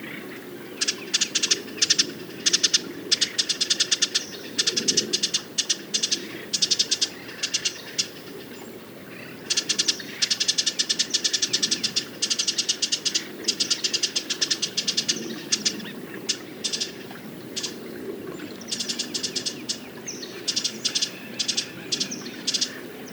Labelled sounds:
Ruby-crowned Kinglet (Corthylio calendula)
- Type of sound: call